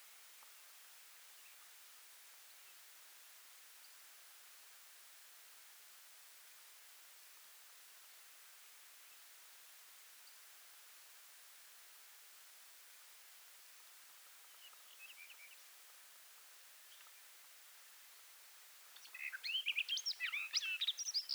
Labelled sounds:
Barred Warbler (Curruca nisoria)
- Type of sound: song